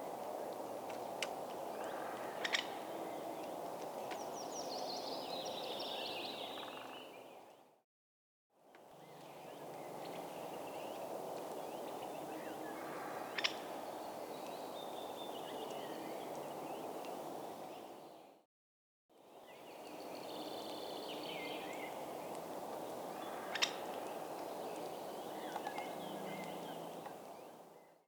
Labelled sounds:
Great Spotted Woodpecker (Dendrocopos major)
- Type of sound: call